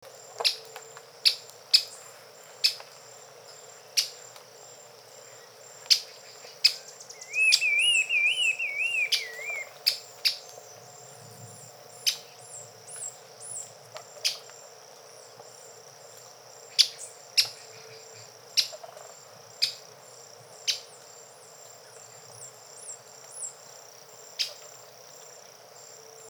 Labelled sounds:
Straight-billed Woodcreeper (Dendroplex picus)
- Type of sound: call
- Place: PE-035 (near Itapissuma), Itapissuma, Pernambuco, Brazil
- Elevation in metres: 10
- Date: 2020-10-15 06:30
- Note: FCF 02920